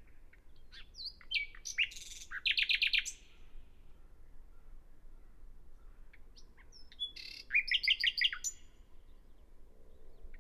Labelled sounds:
Common Nightingale (Luscinia megarhynchos)
- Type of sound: song